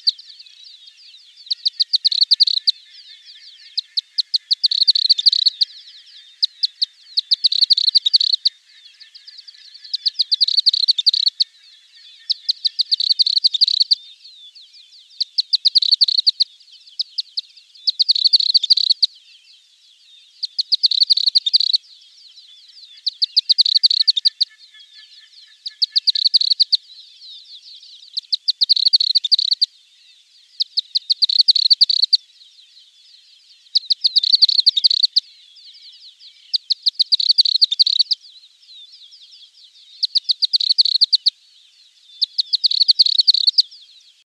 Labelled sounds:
Buff-winged Cinclodes (Cinclodes fuscus)
- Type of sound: song